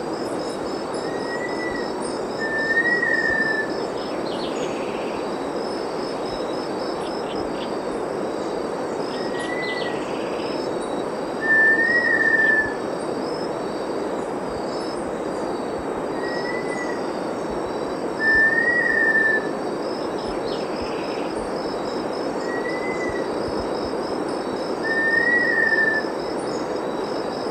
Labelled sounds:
Little Tinamou (Crypturellus soui)
- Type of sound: song